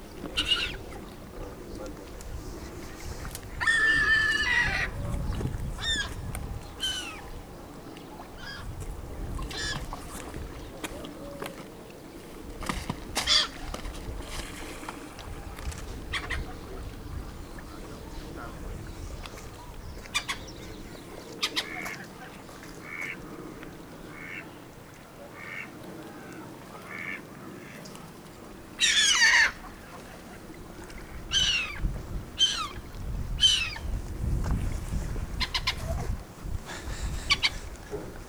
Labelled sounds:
Common Gull (Larus canus)
- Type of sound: call
- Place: Vác, Vác District, Pest County, Hungary
- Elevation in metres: 100
- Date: 2012-02-19 12:00